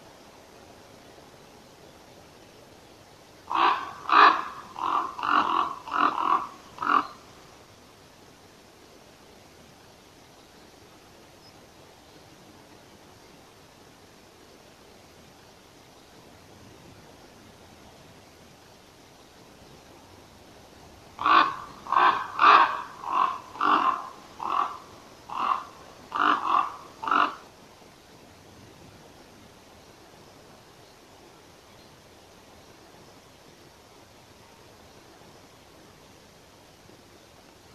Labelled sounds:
Northern Raven (Corvus corax)
- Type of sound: call